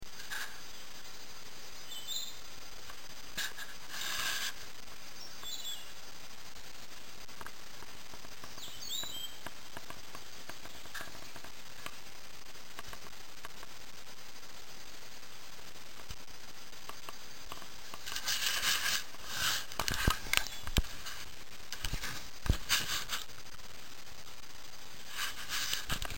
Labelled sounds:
Russet Nightingale-Thrush (Catharus occidentalis)
- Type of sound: song
- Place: Just below Campo Tres, Sierra del Carmen, Coahuila, Mexico
- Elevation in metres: 2400
- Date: 2007-06-07 09:00
- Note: Very poor recording, made on an old digital camera. Simply documenting the bird's presence